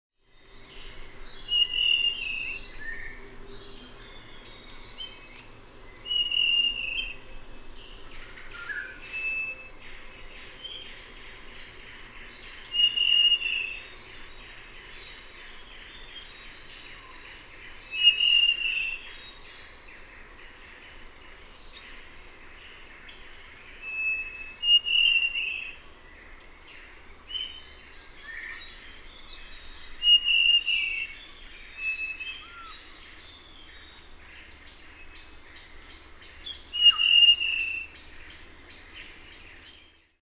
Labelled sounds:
Grey-throated Tit-Flycatcher (Myioparus griseigularis)
- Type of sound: song
- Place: Mabira forest, Uganda
- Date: 2022-06-13 07:00